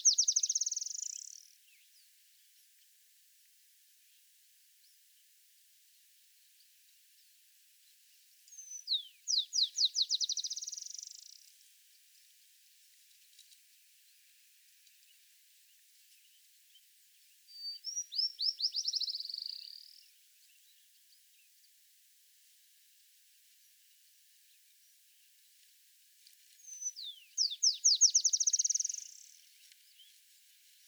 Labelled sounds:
Black-chinned Sparrow (Spizella atrogularis)
- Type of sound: song